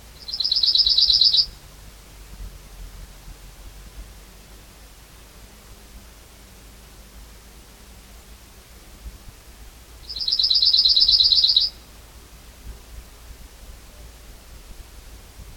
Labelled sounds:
Cirl Bunting (Emberiza cirlus)
- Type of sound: song